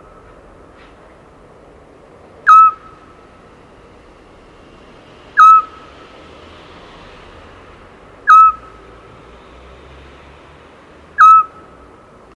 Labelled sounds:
Eurasian Scops Owl (Otus scops)
- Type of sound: song